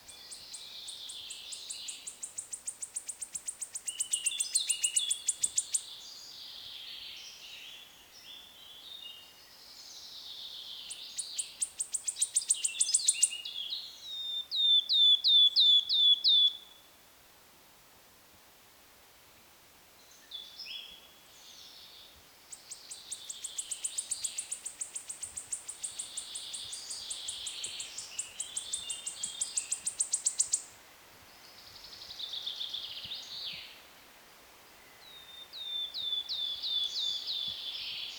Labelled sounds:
Wood Warbler (Phylloscopus sibilatrix)
- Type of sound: song